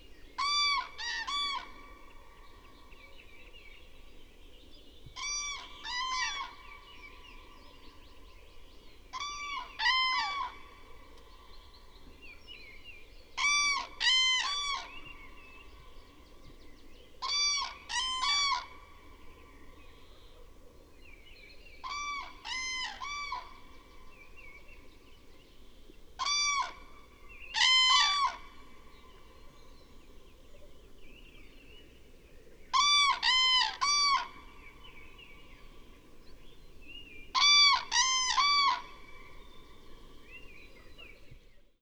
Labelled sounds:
Common Crane (Grus grus)
- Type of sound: call